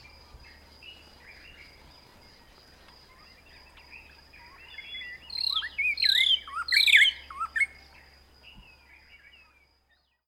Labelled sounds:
White-browed Robin-Chat (Cossypha heuglini)
- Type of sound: song